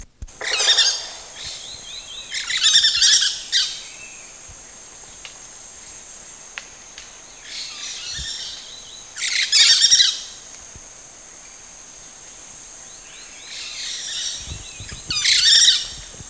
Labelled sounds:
Painted Parakeet (Pyrrhura picta)
- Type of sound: call
- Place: Lower Rio Caura area, Bolivar, Venezuela
- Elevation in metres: 50
- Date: 1993-10-30
- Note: ID certainty 100%. (Archiv. tape 5 side A track 28 seq. A)